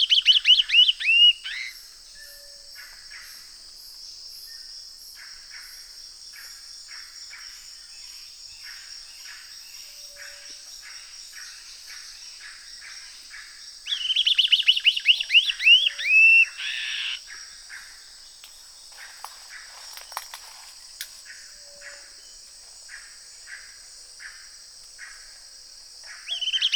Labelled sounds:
Lunulated Antbird (Oneillornis lunulatus)
- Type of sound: song